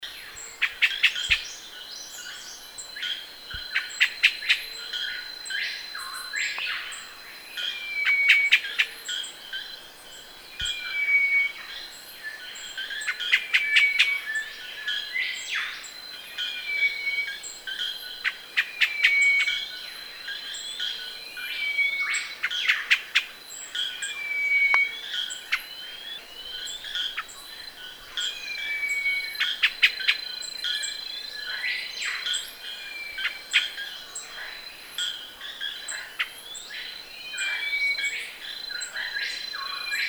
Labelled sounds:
Island Thrush (Turdus poliocephalus)
- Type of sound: call
- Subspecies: sladeni
- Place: Chupukama Ridge Guadalcanal 1470m, Solomon Islands
- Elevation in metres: 1400
- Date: 2015-09-17 06:13